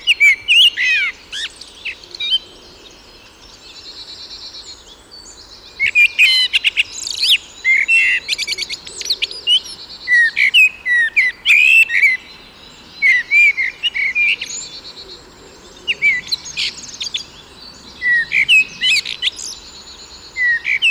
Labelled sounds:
Common Blackbird (Turdus merula)
- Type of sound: song